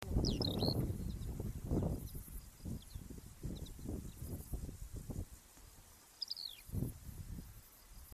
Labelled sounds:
Eurasian Skylark (Alauda arvensis)
- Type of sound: flight call
- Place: Cabaços, Serra da Freita, Arouca, Aveiro, Portugal
- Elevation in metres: 950
- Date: 2019-07-21 11:19